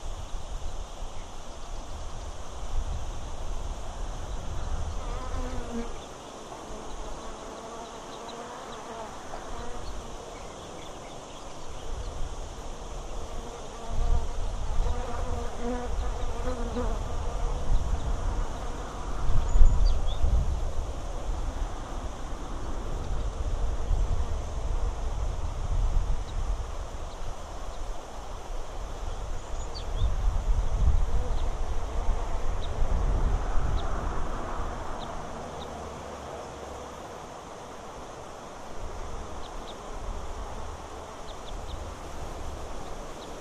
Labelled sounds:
Red Crossbill (Loxia curvirostra)